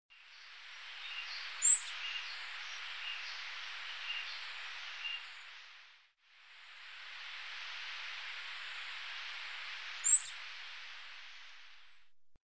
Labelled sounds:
Orange-breasted Fruiteater (Pipreola jucunda)
- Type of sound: call
- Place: Santo Domingo: Chiriboga road at Río los Dos Rios, Ecuador
- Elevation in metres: 1200